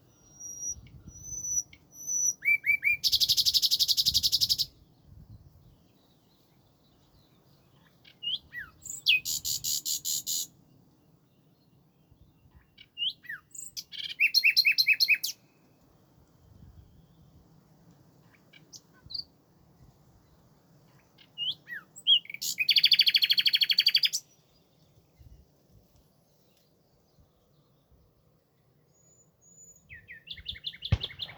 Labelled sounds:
Common Nightingale (Luscinia megarhynchos)
- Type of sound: song